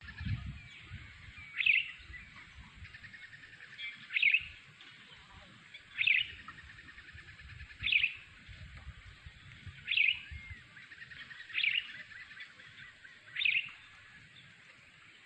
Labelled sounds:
Sombre Greenbul (Andropadus importunus)
- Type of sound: call
- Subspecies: insularis
- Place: Mandegee farm, oloitoktok, Kenya
- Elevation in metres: 1400
- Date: 2020-11-05 8:03